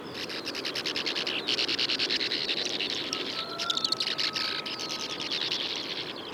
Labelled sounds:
Sand Martin (Riparia riparia)
- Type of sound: call
- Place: Saraiķi, Vērgales pagasts, Latvia
- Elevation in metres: 0
- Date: 2005-06-16 09:40